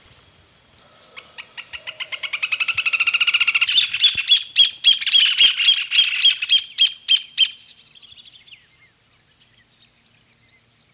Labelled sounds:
Rufous Hornero (Furnarius rufus)
- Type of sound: call